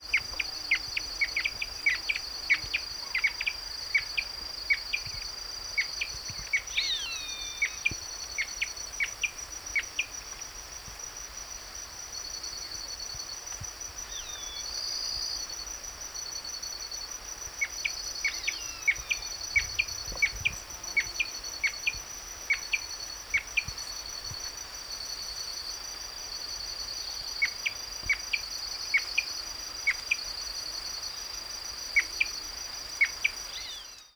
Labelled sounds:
Marsh Antwren (Formicivora acutirostris)
- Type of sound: song
- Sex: male
- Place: Biritiba-Mirim, São Paulo, Brazil
- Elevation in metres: 750
- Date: 2015-03-21 14:00
- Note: Wetland with vast Typha growth